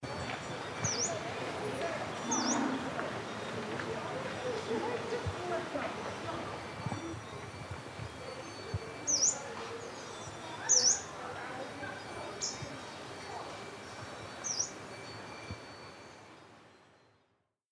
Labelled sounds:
Yellow-browed Warbler (Phylloscopus inornatus)
- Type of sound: call
- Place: Muri bei Bern, Bern, Bern, Switzerland
- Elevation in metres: 500
- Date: 2016-10-15 15:30